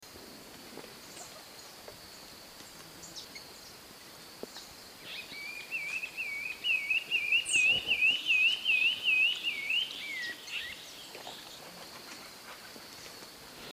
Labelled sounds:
Rufous-browed Peppershrike (Cyclarhis gujanensis)
- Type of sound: song
- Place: Araponga, Minas Gerais, Brazil
- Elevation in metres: 950
- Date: 2013-06-01 15:30